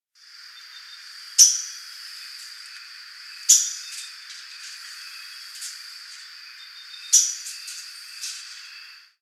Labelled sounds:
Grey-throated Leaftosser (Sclerurus albigularis)
- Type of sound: call
- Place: Rancho Grande area, Aragua, Venezuela
- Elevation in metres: 1200
- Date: 1993-03-19
- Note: ID certainty 100%. (Archiv. tape 3 side B track 8 seq. A)